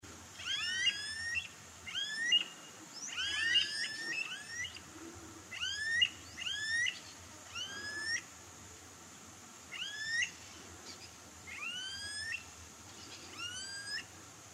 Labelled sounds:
Smooth-billed Ani (Crotophaga ani)
- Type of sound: call
- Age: adult
- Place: Coqueiro Seco, Alagoas, Brazil
- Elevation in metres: 20
- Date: 2021-05-02 08:00